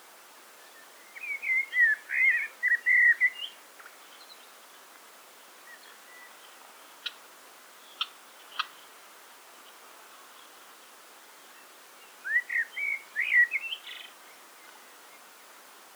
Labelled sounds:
Common Blackbird (Turdus merula)
- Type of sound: song